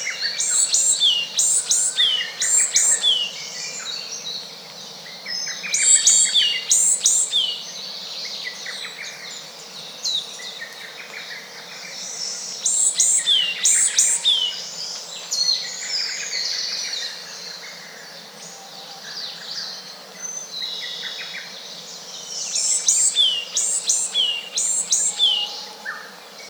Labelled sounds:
Owston's Tit (Sittiparus owstoni)
- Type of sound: song